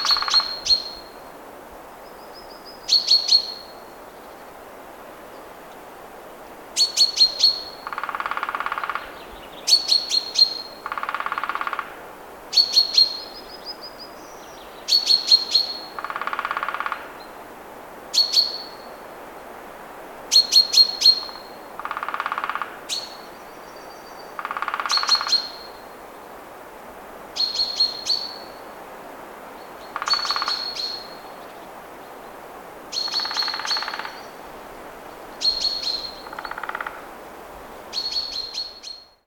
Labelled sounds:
Lesser Spotted Woodpecker (Dryobates minor)
- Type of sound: drumming